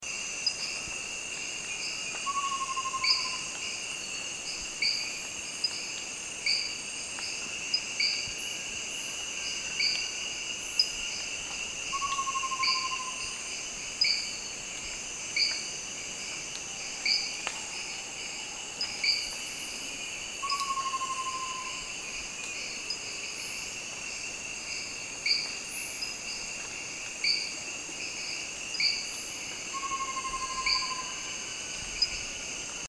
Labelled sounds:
Amazonian Pygmy Owl (Glaucidium hardyi)
- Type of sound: song
- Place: Sarakreek, Brokopondo, Suriname
- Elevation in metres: 80
- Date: 2016-02-05 06:30